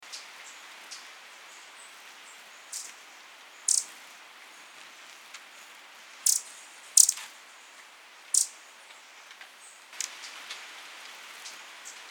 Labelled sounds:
Violet Sabrewing (Campylopterus hemileucurus)
- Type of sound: call
- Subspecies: mellitus
- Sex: male
- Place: Monteverde Cloudforest Reserve, Puntarenas, Costa Rica
- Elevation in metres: 1700
- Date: 2016-11-23 05:35